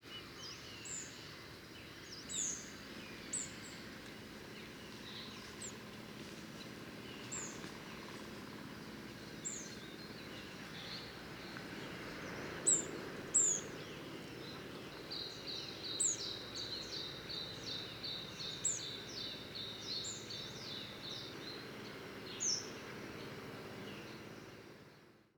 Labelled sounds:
Olive-backed Pipit (Anthus hodgsoni)
- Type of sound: call
- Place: Da Lat area, Lam Dong Province, Vietnam
- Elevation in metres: 1500
- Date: 2013-01-05 16:21